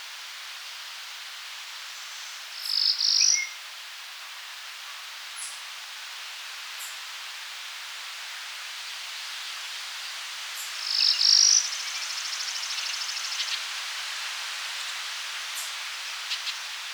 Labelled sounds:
Cerulean Warbler (Setophaga cerulea)
- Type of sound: song